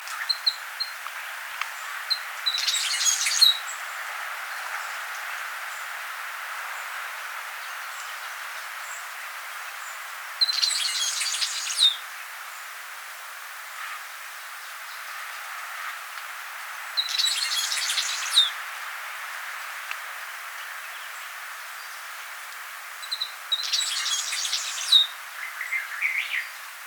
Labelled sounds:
Slender-billed Weaver (Ploceus pelzelni)
- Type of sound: song
- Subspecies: monacha
- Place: Ouidah, Ouidah, Atlantique, Benin
- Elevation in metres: 10
- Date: 2014-03-29 07:15
- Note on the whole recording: Low frequencies filtered out to remove roar of ocean surf. Recorded with Olympus LS-11 and Sennheiser ME67. Male singing while while foraging in flowers of dense red mangrove thicket